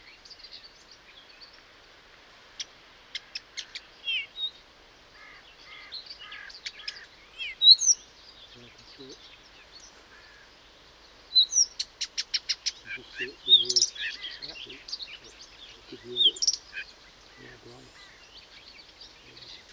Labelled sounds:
Blyth's Reed Warbler (Acrocephalus dumetorum)
- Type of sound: song